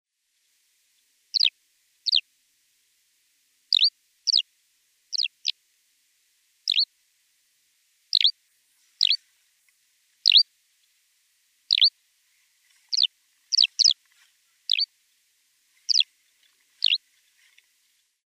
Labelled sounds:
Eurasian Skylark (Alauda arvensis)
- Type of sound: flight call
- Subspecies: arvensis
- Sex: male
- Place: Gmina Rząśnik (near Rząśnik), wyszkowski, mazowieckie, Poland
- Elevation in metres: 90
- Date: 2016-09-30 19:00
- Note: On migration